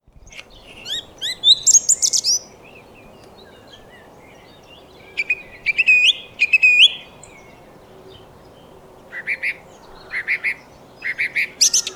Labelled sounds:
Song Thrush (Turdus philomelos)
- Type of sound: song
- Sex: male
- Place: Wrocław, Wrocław, Województwo dolnośląskie, Poland
- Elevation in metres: 120
- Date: 2016-05-16 19:00
- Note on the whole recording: Only noise reduction